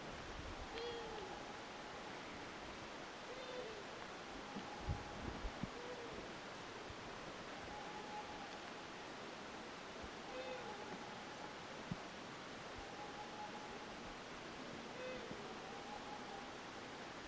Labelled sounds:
Long-eared Owl (Asio otus)
- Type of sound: call
- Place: Saint-Julien-Vocance, Ardèche, Auvergne-Rhône-Alpes, France
- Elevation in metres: 950
- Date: 2019-03-16 19:00